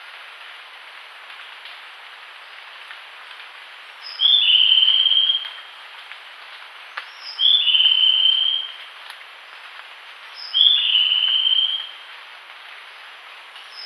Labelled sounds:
White-breasted Wood Wren (Henicorhina leucosticta)
- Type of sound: song